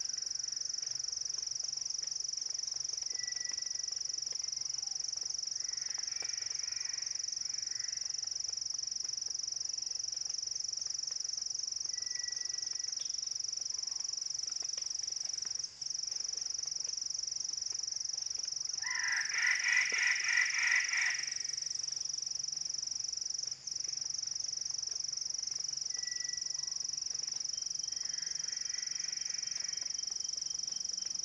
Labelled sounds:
Standardwing (Semioptera wallacii)
- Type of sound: song